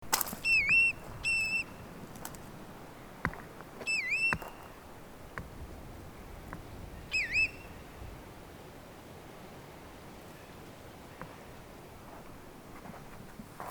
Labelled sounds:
Bristle-thighed Curlew (Numenius tahitiensis)
- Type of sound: call
- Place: Oeno, Pitcairn Group, UK, United Kingdom
- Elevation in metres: 2
- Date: 2012-02-22 17:10
- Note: flying overhead